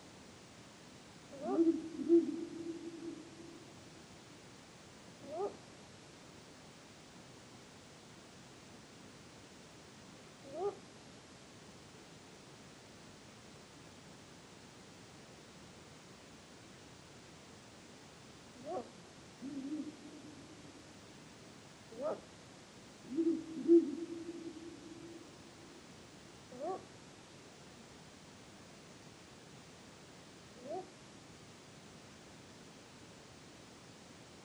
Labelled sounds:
Ural Owl (Strix uralensis)
- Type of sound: song